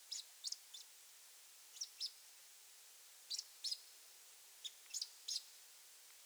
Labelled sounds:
Eurasian Woodcock (Scolopax rusticola)
- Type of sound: flight call
- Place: Nyköping Municipality, Södermanlands län, Sweden
- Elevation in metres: 30
- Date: 2023-04-08 05:01
- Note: Anthus-like call